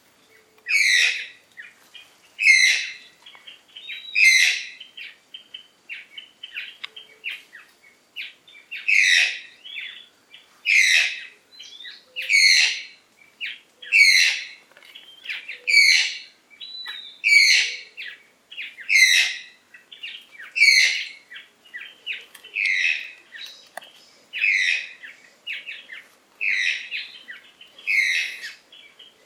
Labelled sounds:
Channel-billed Toucan (Ramphastos vitellinus)
- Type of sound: call
- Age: adult
- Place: Taquaral de Goiás, Taquaral de Goiás, Goiás, Brazil
- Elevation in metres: 750
- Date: 2022-07-24 9:09